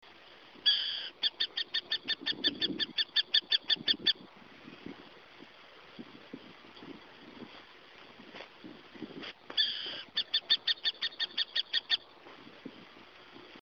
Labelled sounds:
Burrowing Owl (Athene cunicularia)
- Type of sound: alarm call
- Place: Embrapa/Soja, Londrina - PR, Brazil
- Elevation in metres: 600
- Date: 2008-11-23 10:40